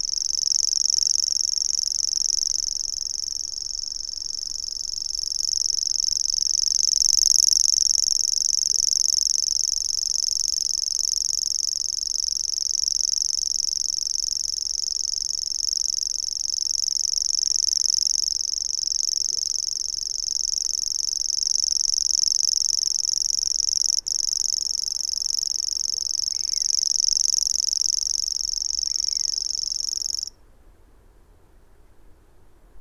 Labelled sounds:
Common Grasshopper Warbler (Locustella naevia)
- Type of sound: song